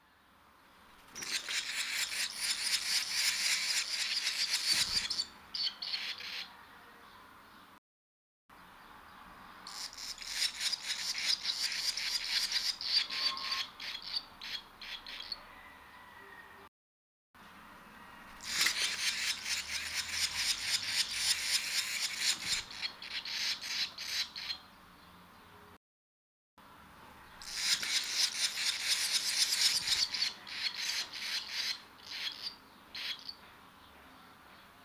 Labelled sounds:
Barn Swallow (Hirundo rustica)
- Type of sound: begging call
- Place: Comarca Metropolitana de Sevilla (near Coria del Río), Sevilla, Andalucía, Spain
- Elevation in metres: 30
- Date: 2021-04-23 10:00